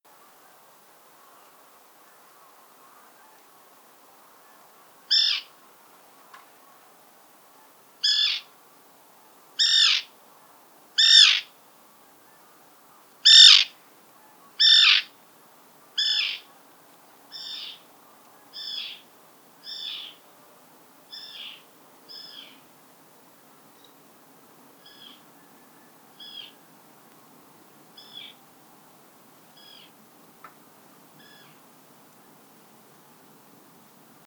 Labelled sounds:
Common Tern (Sterna hirundo)
- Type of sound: flight call
- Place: Ida Gerhard, Netherlands
- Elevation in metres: 10
- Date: 2020-07-31 05:11